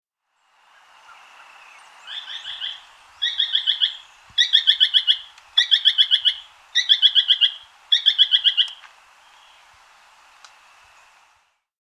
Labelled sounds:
Spillmann's Tapaculo (Scytalopus spillmanni)
- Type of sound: call
- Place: Jardin, Antioquia, Colombia
- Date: 2011-02-06 07:00